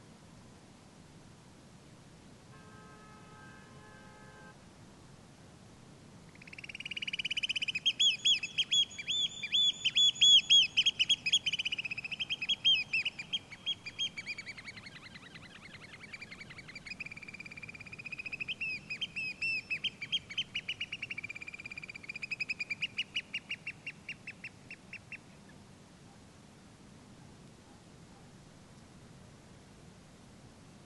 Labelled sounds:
Eurasian Oystercatcher (Haematopus ostralegus)
- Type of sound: song
- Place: Derrynafinnia, County Cork, Ireland
- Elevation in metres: 0
- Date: 2022-09-07 07:00
- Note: Calls in reaction to a car horn